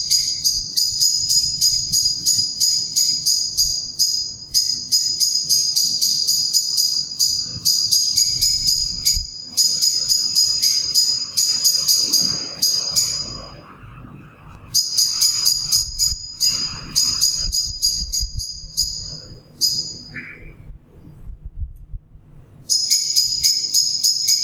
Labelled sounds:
Common Blackbird (Turdus merula)
- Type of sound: call